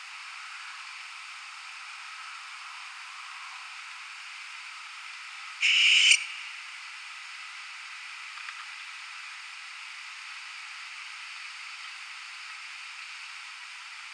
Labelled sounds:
American Barn Owl (Tyto furcata)
- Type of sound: call
- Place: Privanzas Los Mochis Ahome, Sinaloa, Mexico
- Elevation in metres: 10
- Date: 2020-03-28 02:00
- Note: Mic 21 c. audacity normalized -10db and aufilter